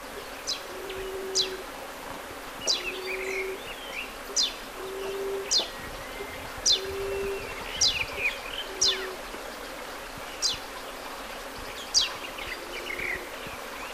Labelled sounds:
Sri Lanka White-eye (Zosterops ceylonensis)
- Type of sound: call
- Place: Arrenga Pool, Nuwara Eliya, Central Province, Sri Lanka
- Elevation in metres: 2200
- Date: 2007-03-11 08:00
- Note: A few birds in small trees around pond at km 23-24